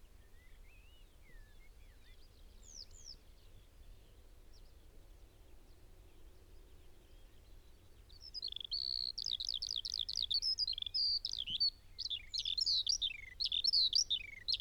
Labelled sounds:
Eurasian Skylark (Alauda arvensis)
- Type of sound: song